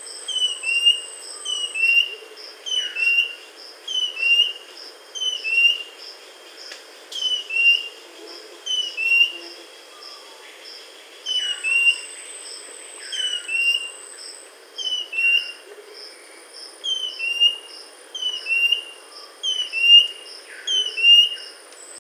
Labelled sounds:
Cinereous Mourner (Laniocera hypopyrra)
- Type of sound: song